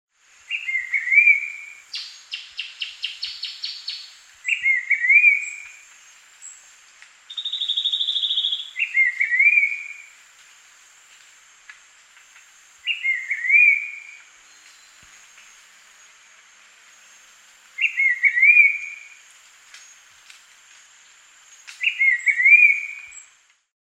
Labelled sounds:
Slate-colored Grosbeak (Saltator grossus)
- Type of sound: song
- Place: Lower Rio Caura area, Bolivar, Venezuela
- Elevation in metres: 50
- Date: 1993-11-03
- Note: ID certainty 100%. (Archiv. tape 6 side A track 11 seq. A)